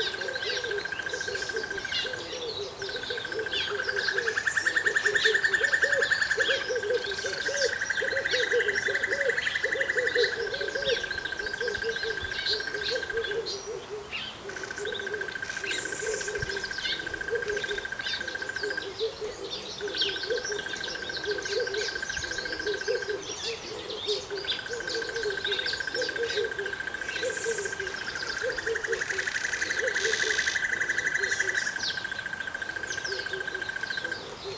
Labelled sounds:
Crested Barbet (Trachyphonus vaillantii)
- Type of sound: call